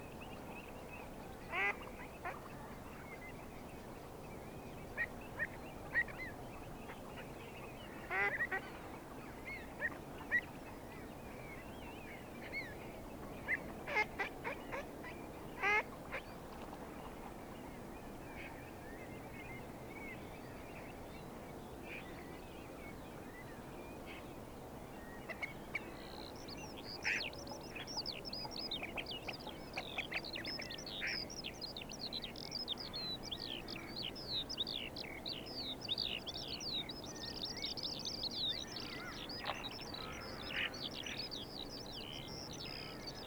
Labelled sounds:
Gadwall (Mareca strepera)
- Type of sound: call
- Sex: female, male
- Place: Steart Marshes, Somerset, England, United Kingdom
- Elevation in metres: 10
- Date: 2020-06-15 18:51
- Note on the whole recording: The track opens with female Gadwall quacks and Avocets calling. The Avocets did not like the Gadwall arriving and directed quite a few calls at them. From 1:11 male Gadwall fly in and start to call. Their calls are best heard from 1:41 where they put a high pitched note between the calls. Unfortunately the Avocets are still calling at this time but you should be able to distinguish these different sounds. From around 2 minutes in, the sounds are more dominated by various Avocet sounds but the male Gadwall continue to call occasionally. At 4:16 an Oystercatcher makes a series of calls. By this time the Avocets have become quieter and got used to the presence of the Gadwall. The track finishes with more typical calls from the male Gadwall. Recorded with an Olympus LS-12 and Sennheiser ME66 loosely fixed to a hide. Edited at 1800 Hz to remove a reversing bleeper and also a little at 1200 Hz. Heavily edited below 500 Hz in a couple of places to reduce some vehicle sounds